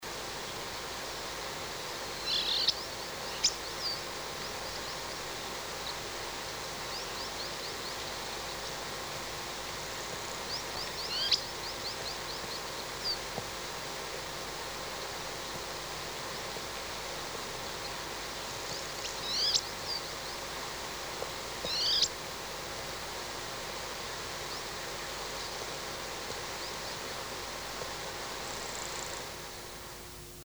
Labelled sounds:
Baird's Flycatcher (Myiodynastes bairdii)
- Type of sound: dawn song
- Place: Piura: Naupés, Peru
- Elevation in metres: 250
- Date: 1983-08-29